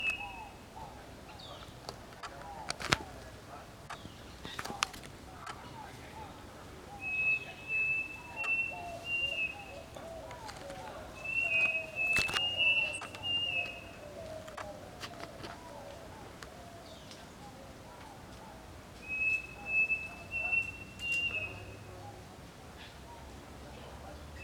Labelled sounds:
Striped Cuckoo (Tapera naevia)
- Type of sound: song
- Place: Aguilares, El Paisnal, San Salvador, El Salvador
- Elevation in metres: 320
- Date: 2021-01-06 11:30